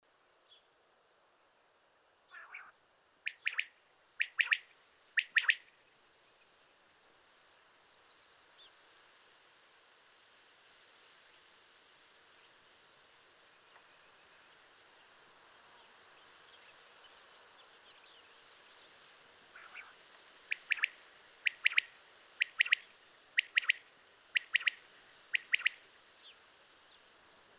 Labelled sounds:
Common Quail (Coturnix coturnix)
- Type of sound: song
- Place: Les Coromines, Anoia, Catalunya, Spain
- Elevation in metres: 650
- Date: 2018-05-16 09:30